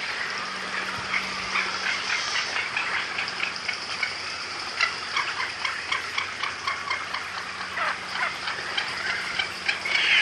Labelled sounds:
Magnificent Frigatebird (Fregata magnificens)